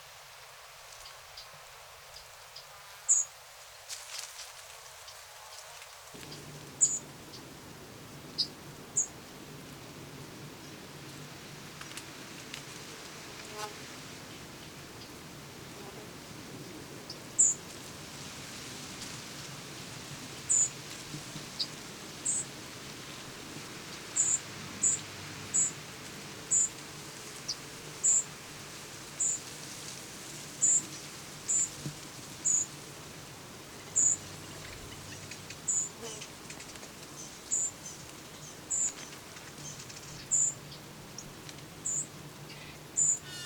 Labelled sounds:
Yellowhammer (Emberiza citrinella)